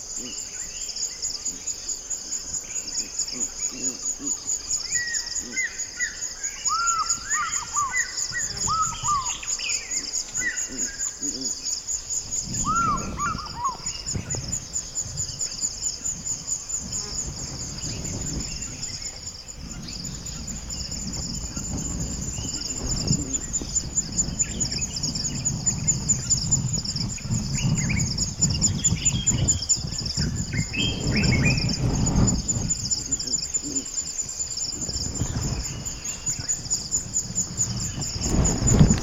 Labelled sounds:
Dark-capped Bulbul (Pycnonotus tricolor)